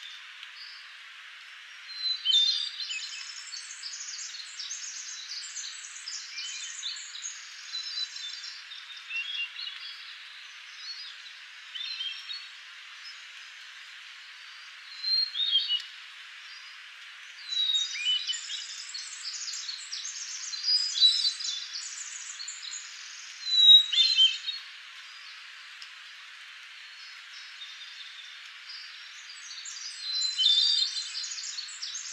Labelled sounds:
Hermit Thrush (Catharus guttatus)
- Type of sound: song